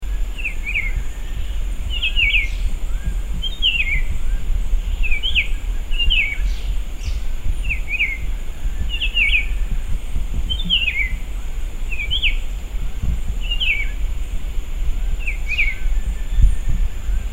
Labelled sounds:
Buff-throated Saltator (Saltator maximus)
- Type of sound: song
- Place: Santa Cruz Cabrália, Bahia, Brazil
- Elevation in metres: 130
- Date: 2011-10-29 06:30
- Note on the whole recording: FNJV 29776 - Casa da Floresta